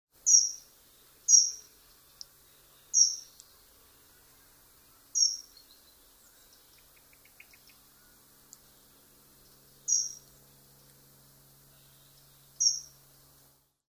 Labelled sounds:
Dunnock (Prunella modularis)
- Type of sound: call
- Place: Warszawa, Wisła przy ul. Odkryta, Poland
- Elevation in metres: 80
- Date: 2020-10-12 06:00